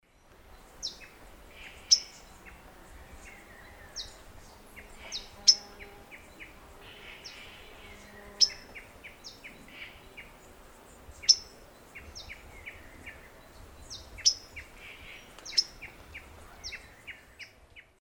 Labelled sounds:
Northern Waterthrush (Parkesia noveboracensis)
- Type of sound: call
- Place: Napo: 'Cabañas San Isidro', 1-2 km SW Cosanga, Ecuador
- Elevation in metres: 2050